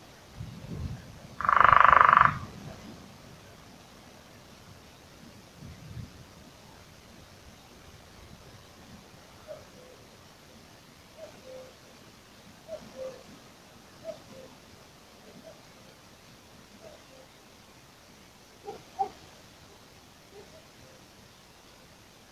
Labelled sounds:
Lesser Spotted Woodpecker (Dryobates minor)
- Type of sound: drumming